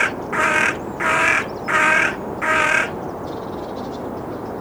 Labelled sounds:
Carrion Crow (Corvus corone)
- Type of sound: call
- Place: Papercourt Water Meadows, Surrey, England, United Kingdom
- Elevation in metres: 20
- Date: 2022-09-17 08:00
- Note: Edited in Audacity. Trimmed/high-pass-filter/normalised -3 decibels subject calling from across the river wey in oak tree